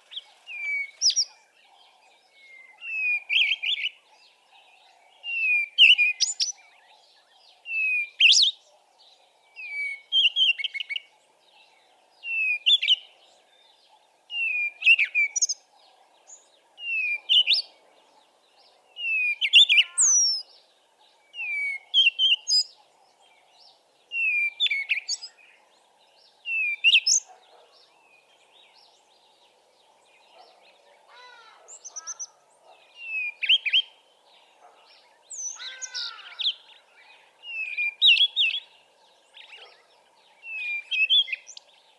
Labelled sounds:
Cape Robin-Chat (Cossypha caffra)
- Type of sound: song